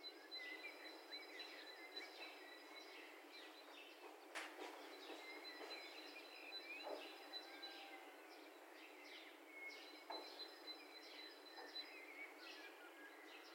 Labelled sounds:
House Sparrow (Passer domesticus)